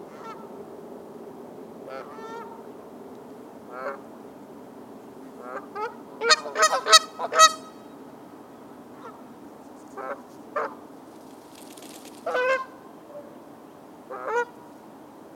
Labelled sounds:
Canada Goose (Branta canadensis)
- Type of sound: call